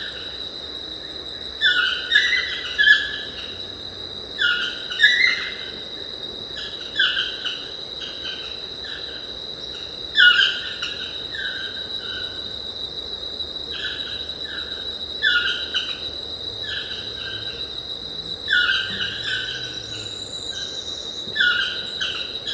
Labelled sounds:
Yellow-throated Toucan (Ramphastos ambiguus)
- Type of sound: song